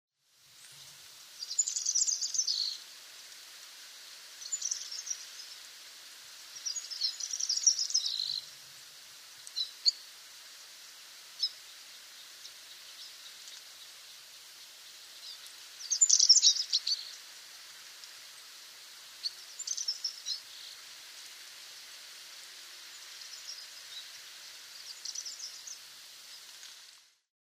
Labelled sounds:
Black Flowerpiercer (Diglossa humeralis)
- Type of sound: song
- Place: Parque Nacional Natural Chingaza, Cundinamarca, Colombia
- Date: 2021-11-25 09:30